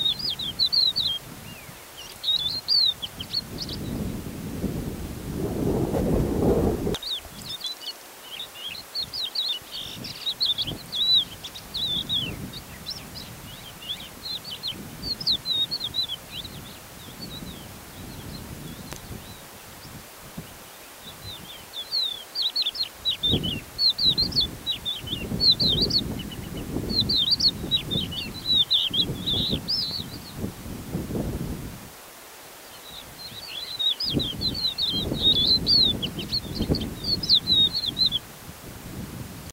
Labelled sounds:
Crested Lark (Galerida cristata)
- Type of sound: song